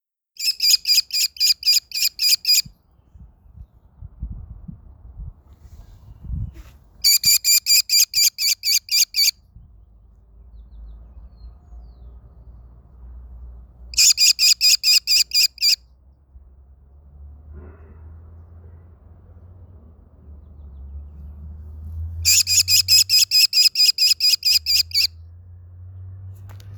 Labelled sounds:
American Kestrel (Falco sparverius)
- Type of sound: alarm call
- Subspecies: ochraceus
- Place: Ecoparque Sabana, Colombia
- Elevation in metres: 2600
- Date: 2021-04-22 09:00